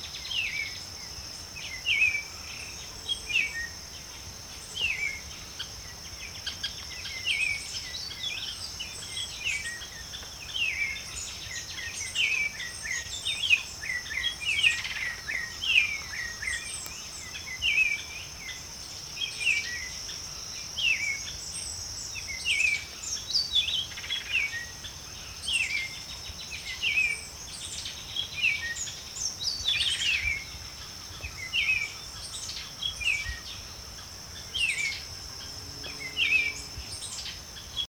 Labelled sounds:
Buff-throated Saltator (Saltator maximus)
- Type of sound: song